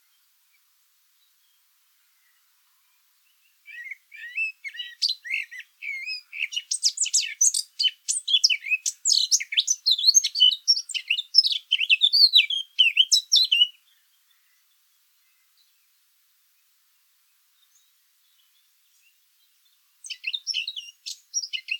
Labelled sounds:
Eurasian Blackcap (Sylvia atricapilla)
- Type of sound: song
- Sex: male
- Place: Béruges, Vienne, Nouvelle-Aquitaine, France
- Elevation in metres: 150
- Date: 2020-04-08 10:37